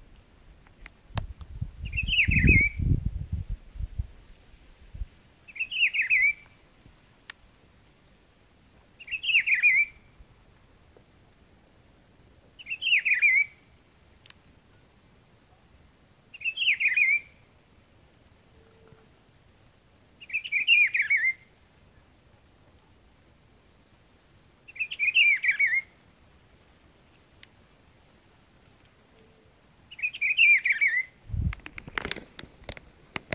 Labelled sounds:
Rufous-browed Peppershrike (Cyclarhis gujanensis)
- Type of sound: song